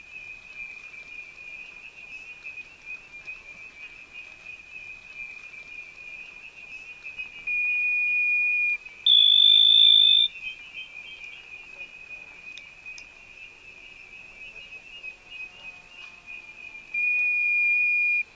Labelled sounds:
Paramo Seedeater (Catamenia homochroa)
- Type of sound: song